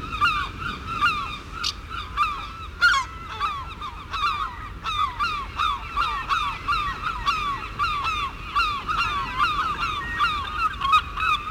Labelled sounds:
Common House Martin (Delichon urbicum)